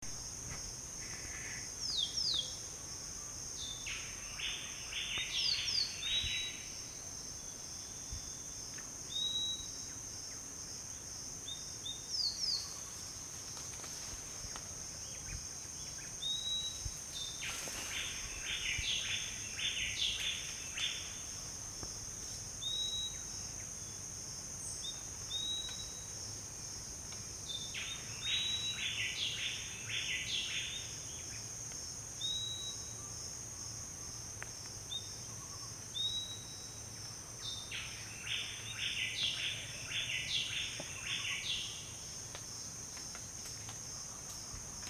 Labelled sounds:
Purple-throated Euphonia (Euphonia chlorotica)
- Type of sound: call
- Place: Rio Branco, Rio Branco, Acre, Brazil
- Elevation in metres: 160
- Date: 2014-05-19 07:15